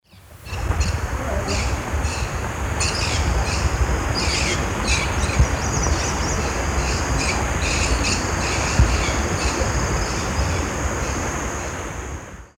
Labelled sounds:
El Oro Parakeet (Pyrrhura orcesi)
- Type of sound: flight call
- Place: El Oro: Reserva Buenaventura 9 km WNW Piñas, Ecuador
- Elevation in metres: 900
- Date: 2000-04-26 12:00